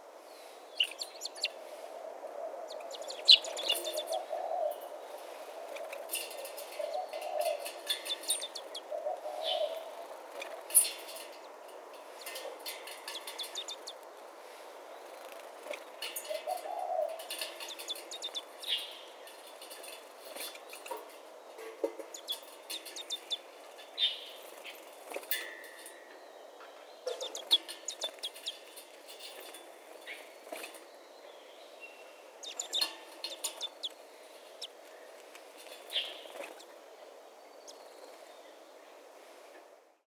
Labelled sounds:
Eurasian Tree Sparrow (Passer montanus)